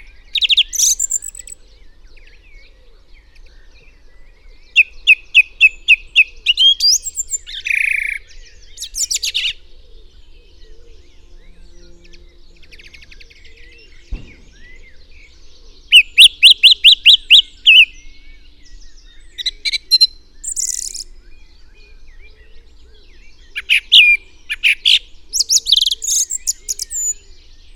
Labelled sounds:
Song Thrush (Turdus philomelos)
- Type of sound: song